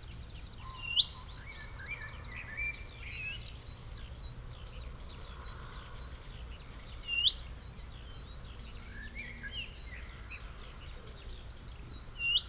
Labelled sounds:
Willow Warbler (Phylloscopus trochilus)